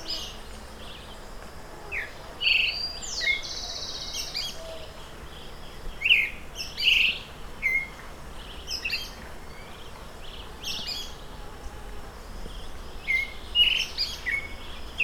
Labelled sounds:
Creamy-bellied Thrush (Turdus amaurochalinus)
- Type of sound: song